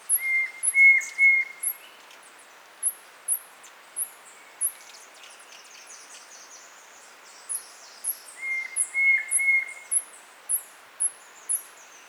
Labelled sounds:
White-bellied Antpitta (Grallaria hypoleuca)
- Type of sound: song